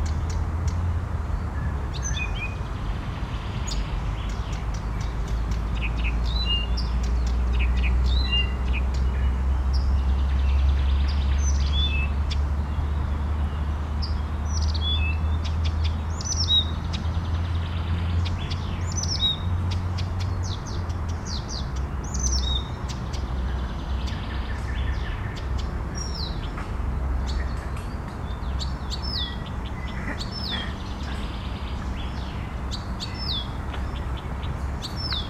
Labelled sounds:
Blyth's Reed Warbler (Acrocephalus dumetorum)
- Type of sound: song